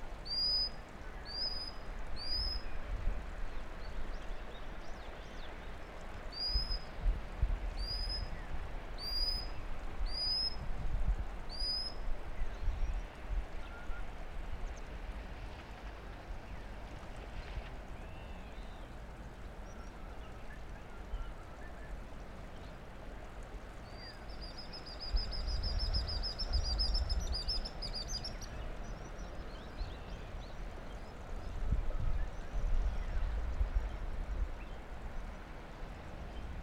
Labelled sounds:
Common Sandpiper (Actitis hypoleucos)
- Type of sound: call